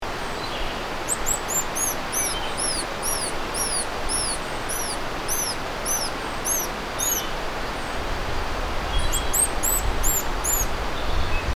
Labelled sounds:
Glistening-green Tanager (Chlorochrysa phoenicotis)
- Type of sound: song
- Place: Road to San Jose del Palmar, Serrania de las Paraguas, Choco, Colombia
- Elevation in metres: 1800
- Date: 2008-07-31 13:40